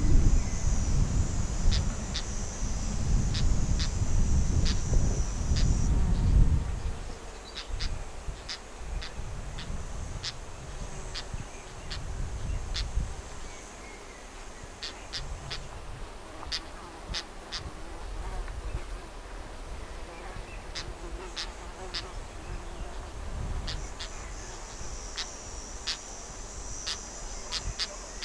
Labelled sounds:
Western Black-eared Wheatear (Oenanthe hispanica)
- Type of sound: alarm call